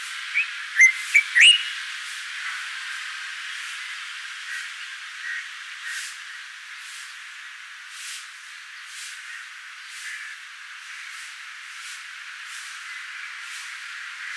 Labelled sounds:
Dark-capped Bulbul (Pycnonotus tricolor)
- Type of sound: song